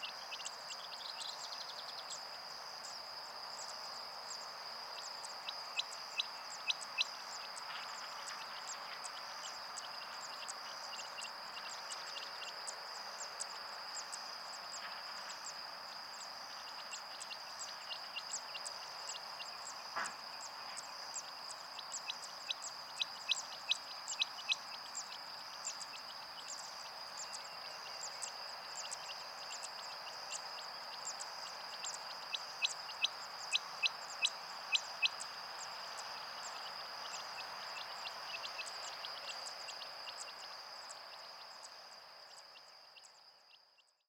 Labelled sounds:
Harlequin Quail (Coturnix delegorguei)
- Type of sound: song